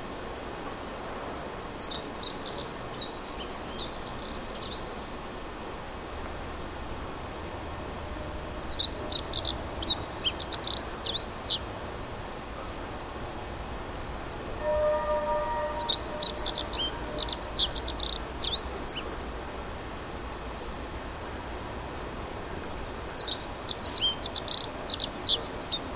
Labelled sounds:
Godlewski's Bunting (Emberiza godlewskii)
- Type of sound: song